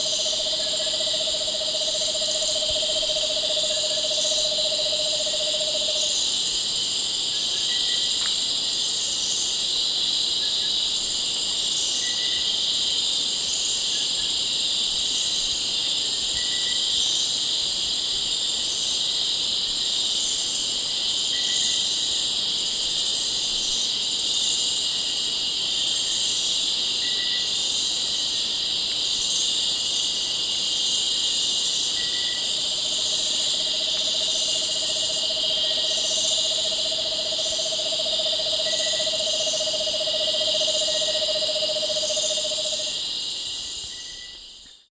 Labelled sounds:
Middle American Screech Owl (Megascops guatemalae)
- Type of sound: song